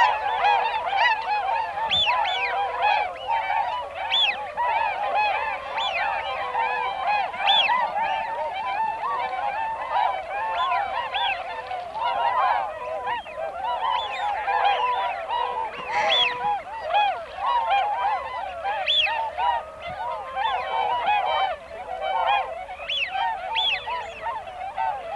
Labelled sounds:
Tundra Swan (Cygnus columbianus)
- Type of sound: call